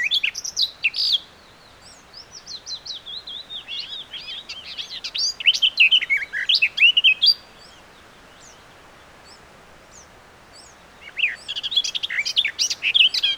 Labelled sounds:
Garden Warbler (Sylvia borin)